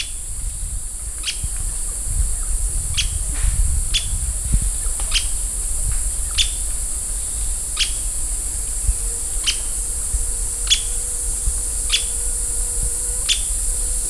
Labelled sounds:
Ochre-bellied Flycatcher (Mionectes oleagineus)
- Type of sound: song